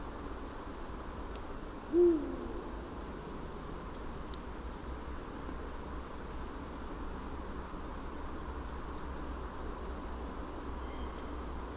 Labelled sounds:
Eurasian Eagle-Owl (Bubo bubo)
- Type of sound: song
- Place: Ghent, East Flanders, Flanders, Belgium
- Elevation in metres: 10
- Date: 2018-01-13 18:00